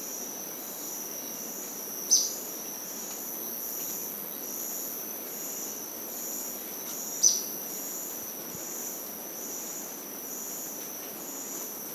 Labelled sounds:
Ornate Flycatcher (Myiotriccus ornatus)
- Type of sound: call